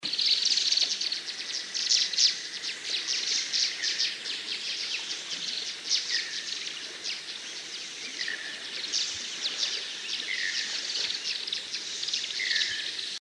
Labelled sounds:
White-banded Swallow (Atticora fasciata)
- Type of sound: call
- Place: Rio Chandless, Parque Estadual Chandless, Manoel Urbano, Acre, Brazil
- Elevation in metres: 220
- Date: 2008-02-20 8:16
- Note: DCB 605-13a